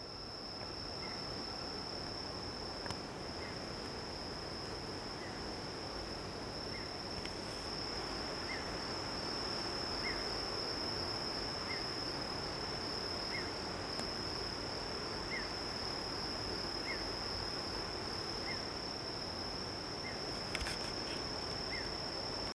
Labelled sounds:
Barred Forest Falcon (Micrastur ruficollis)
- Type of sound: call
- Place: Parque Nacional Cero Azul Meámbar, Honduras
- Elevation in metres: 1150
- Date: 2012-10-08 06:15